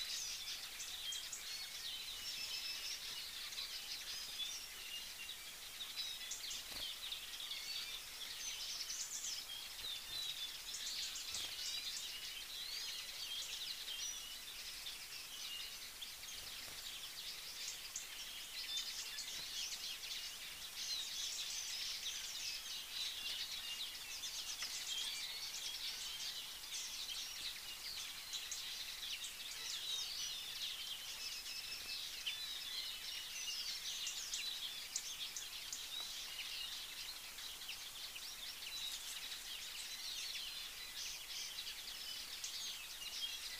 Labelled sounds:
Common Linnet (Linaria cannabina)